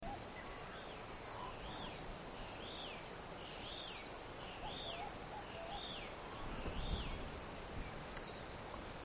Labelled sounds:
Varied Triller (Lalage leucomela)
- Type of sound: call
- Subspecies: leucomela
- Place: Bilambil Heights, New South Wales, Australia
- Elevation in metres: 0
- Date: 2016-12-31 07:30
- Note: A bird calling from trees next to mangroves